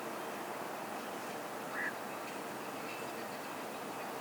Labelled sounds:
Black-crowned Night Heron (Nycticorax nycticorax)
- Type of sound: call, flight call, nocturnal flight call
- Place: Montpellier, Hérault, Occitanie, France
- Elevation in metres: 30
- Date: 2020-04-09 22:26